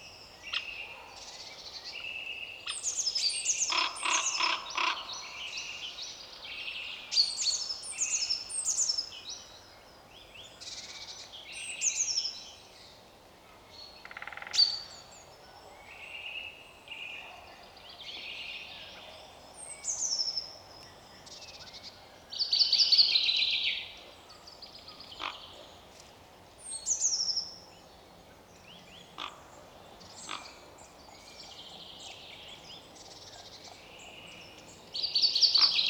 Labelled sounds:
Northern Raven (Corvus corax)